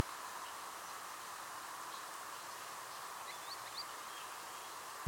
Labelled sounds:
Green Sandpiper (Tringa ochropus)
- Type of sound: flight call
- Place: Maarn, Utrechtse Heuvelrug, Utrecht, Netherlands
- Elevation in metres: 10
- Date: 2018-06-30 04:00